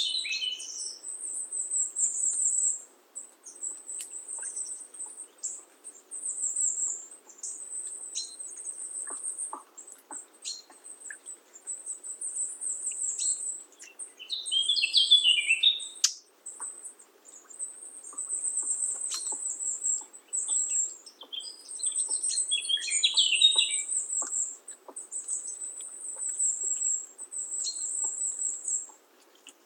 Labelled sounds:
Common Firecrest (Regulus ignicapilla)